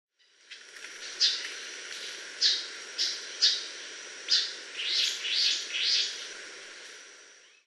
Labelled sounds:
Vanikoro Flycatcher (Myiagra vanikorensis)
- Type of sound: call
- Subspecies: kandavensis
- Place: Vunisea - Namara Road, Kadavu, Fiji
- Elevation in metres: 100
- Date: 2012-06-28 12:17
- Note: Bird moving through mid strata of a patch of secondary forest. Recording equipment: Telinga Pro 7 Stereo Dat Mic, Sound Devices 702